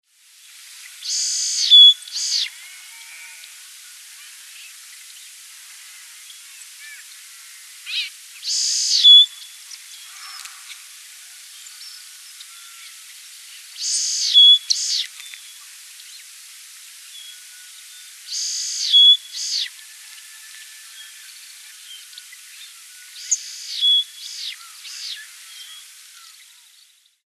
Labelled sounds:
Mourning Sierra Finch (Rhopospina fruticeti)
- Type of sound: song
- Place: Putre, I Region, Chile
- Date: 1999-11-02